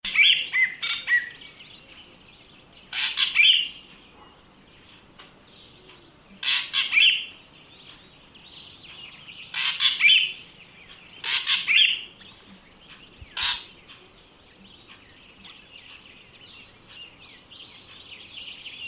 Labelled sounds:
Fork-tailed Drongo (Dicrurus adsimilis)
- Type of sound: call
- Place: Grahamstown, Western District, Eastern Cape, South Africa
- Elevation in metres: 600
- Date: 2015-12-19 09:30
- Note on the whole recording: Bird seen calling from a perch in a suburban garden while a young drongo begs for food